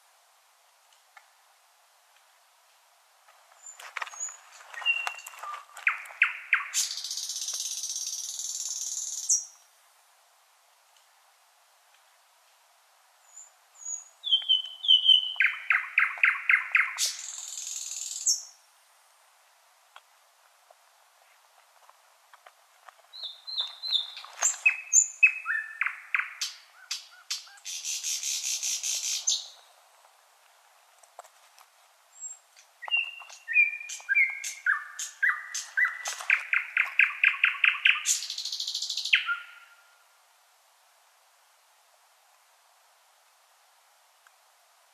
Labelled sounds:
Thrush Nightingale (Luscinia luscinia)
- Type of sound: song